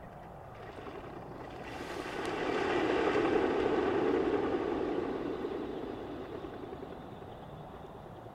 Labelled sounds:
Northern Shoveler (Spatula clypeata)
- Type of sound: wing beat
- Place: Arrondissement d’Ath (near Bernissart), Hainaut, Wallonia, Belgium
- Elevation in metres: 20
- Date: 2022-01-10 10:00
- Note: Take off of a flock about 50 Spatula clypeata. Mixpre 3 + AT4025, unedited recording